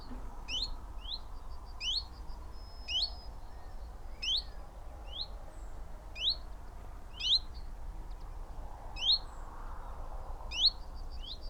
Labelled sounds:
Common Chiffchaff (Phylloscopus collybita)